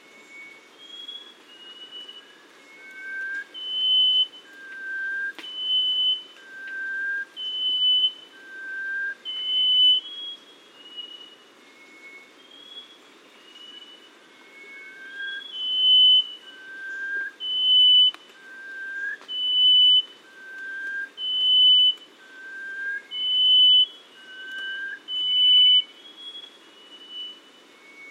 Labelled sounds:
Chestnut-breasted Wren (Cyphorhinus thoracicus)
- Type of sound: song
- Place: Otun Quimbaya, Colombia
- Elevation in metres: 2000
- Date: 2017-01-13 07:30